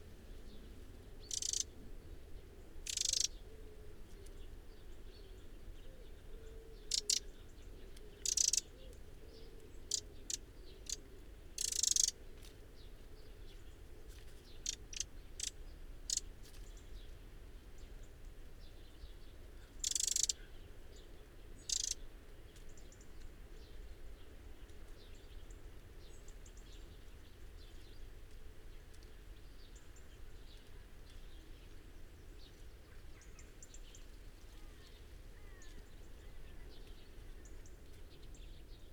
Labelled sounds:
Eurasian Wren (Troglodytes troglodytes)
- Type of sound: call